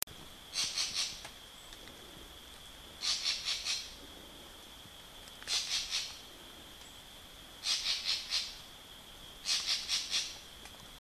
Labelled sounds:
Inca Jay (Cyanocorax yncas)
- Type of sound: call
- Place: La Luchata, above Galan, Serrania de los Yariguies, Santander, Colombia
- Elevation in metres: 2000